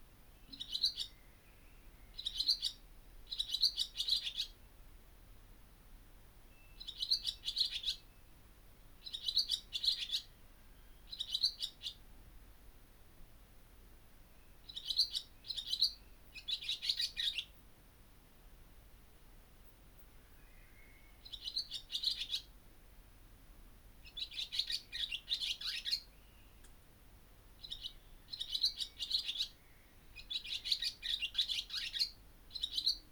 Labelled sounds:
Barn Swallow (Hirundo rustica)
- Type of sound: song